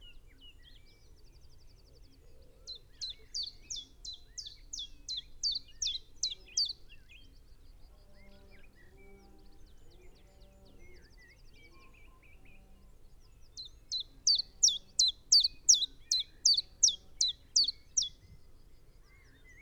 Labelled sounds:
Common Chiffchaff (Phylloscopus collybita)
- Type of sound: song
- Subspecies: collybita
- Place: Ryedale District (near West Lutton), North Yorkshire, England, United Kingdom
- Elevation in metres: 80
- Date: 2023-04-08 08:06